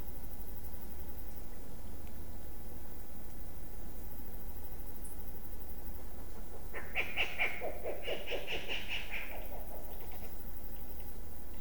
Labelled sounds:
Rufous-legged Owl (Strix rufipes)